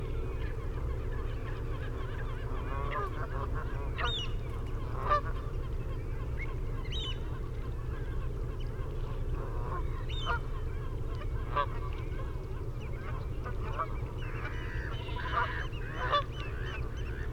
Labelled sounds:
Canada Goose (Branta canadensis)
- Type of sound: call
- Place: Suffolk Coastal District (near Gedgrave), Suffolk, England, United Kingdom
- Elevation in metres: 0
- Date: 2001-08-28
- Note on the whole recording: Canada goose soundscape ... Belpers Lagoon ... RSPB Havergate Island ... not filtered ... parabolic ... background noise ... and sheep